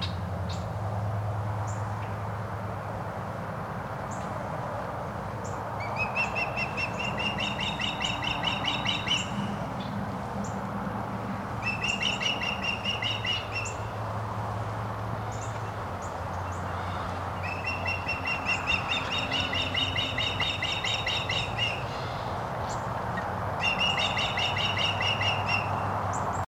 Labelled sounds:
Western Osprey (Pandion haliaetus)
- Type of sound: call